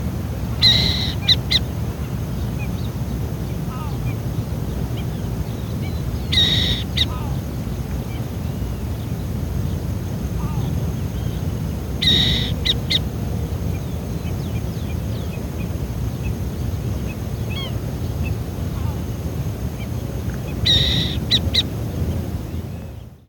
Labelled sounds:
Burrowing Owl (Athene cunicularia)
- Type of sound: alarm call
- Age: adult
- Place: Tijucas, Santa Catarina, Brazil
- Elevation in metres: 0
- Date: 2023-12-14 06:30